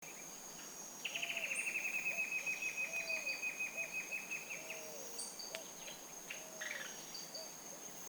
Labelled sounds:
Straight-billed Woodcreeper (Dendroplex picus)
- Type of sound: song
- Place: Conde, State of Bahia, Brazil
- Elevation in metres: 100
- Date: 2014-02-04 06:00